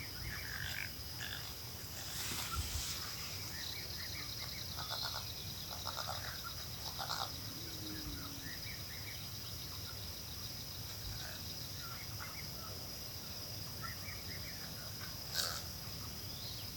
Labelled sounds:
Pied Heron (Egretta picata)
- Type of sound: call
- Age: adult
- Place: Fogg Dam, Litchfield Municipality, Northern Territory, Australia
- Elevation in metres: 10
- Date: 2023-11-18 06:56
- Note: guttural crunkling between birds squabbling over feeding spots